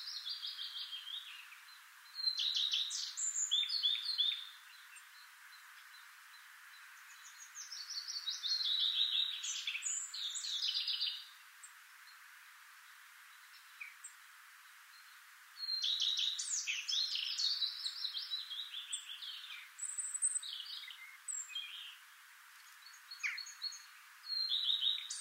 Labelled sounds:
Common Redstart (Phoenicurus phoenicurus)
- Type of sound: song